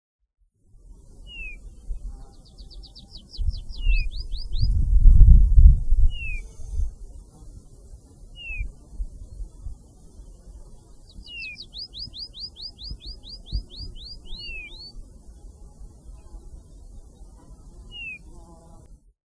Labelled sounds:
Eurasian Bullfinch (Pyrrhula pyrrhula)
- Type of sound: call
- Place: Monti Sibillini National Park, Marche Region, Italy
- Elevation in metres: 1500
- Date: 2010-06-09 15:30